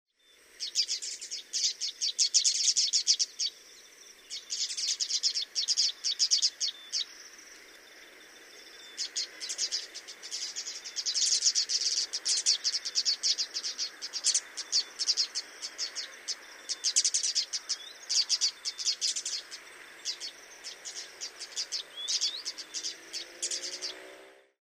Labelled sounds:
Senegal Eremomela (Eremomela pusilla)
- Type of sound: call
- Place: Shai Hills Resource Reserve, Ghana
- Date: 2022-03-09 16:30